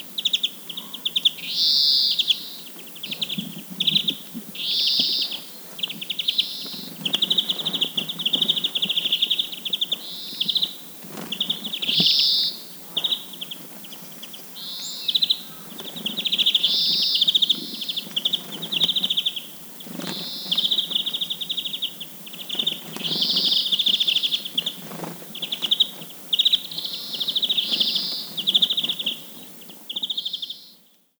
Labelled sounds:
European Greenfinch (Chloris chloris)